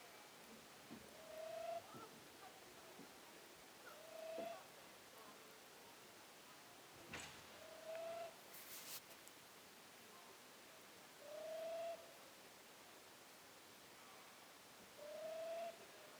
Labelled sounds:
Australian Boobook (Ninox boobook)
- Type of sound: call
- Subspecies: ocellata
- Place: Donnelly River, Shire of Nannup, Western Australia, Australia
- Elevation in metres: 240
- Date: 2020-07-18 10:00
- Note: Braying-type call to a presumed mate in a pair, which was making a continuous call (see XC577711), i.e. possible courtship/binding call